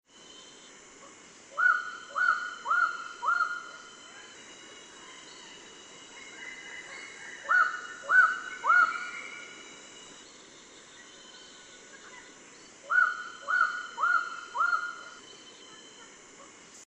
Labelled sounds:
Lesser Bird-of-paradise (Paradisaea minor)
- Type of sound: call
- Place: Taja, Papua, Indonesia
- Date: 2009-08-04
- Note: young male